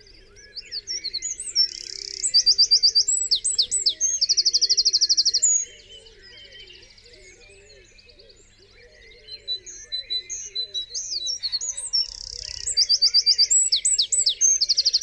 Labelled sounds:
Eurasian Wren (Troglodytes troglodytes)
- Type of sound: song